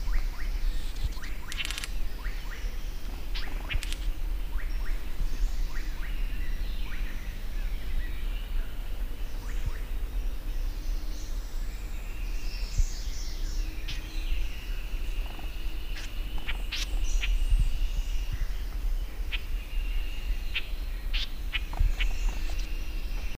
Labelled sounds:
Banded Wattle-eye (Platysteira laticincta)
- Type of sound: call